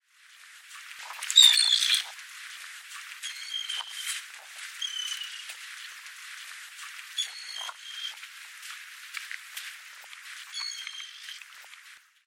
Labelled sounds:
Common Tern (Sterna hirundo)
- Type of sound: flight call
- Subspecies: longipennis
- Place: Bohey Dulang Island, Sabah, Malaysia
- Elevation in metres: 90
- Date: 2023-09-19 14:30